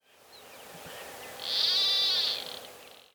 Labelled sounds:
White-tipped Plantcutter (Phytotoma rutila)
- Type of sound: song
- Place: Florida, Santa Cruz, Bolivia
- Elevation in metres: 1400
- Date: 2015-08-26 09:00